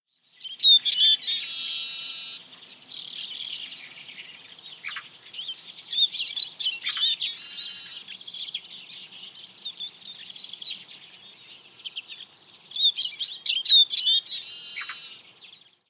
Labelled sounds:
Eurasian Siskin (Spinus spinus)
- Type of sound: song
- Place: Umeå stad, Västerbottens län, Sweden
- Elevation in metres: 10
- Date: 2022-02-23 09:00